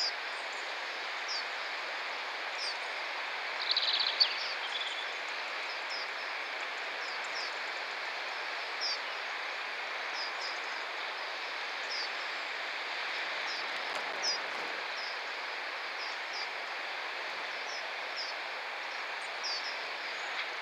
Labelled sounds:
Dunnock (Prunella modularis)
- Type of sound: call